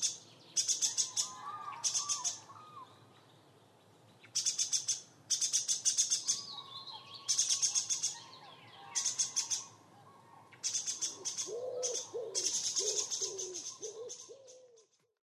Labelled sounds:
Song Thrush (Turdus philomelos)
- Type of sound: alarm call